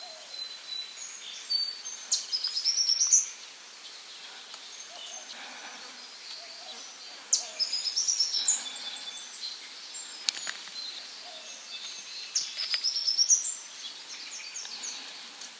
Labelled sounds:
American Yellow Warbler (Setophaga aestiva)
- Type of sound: song
- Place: Bill Williams River NWR, La Paz, Arizona, United States
- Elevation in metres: 140
- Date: 2015-05-25 11:15
- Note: Unusual song. Sang by female or young male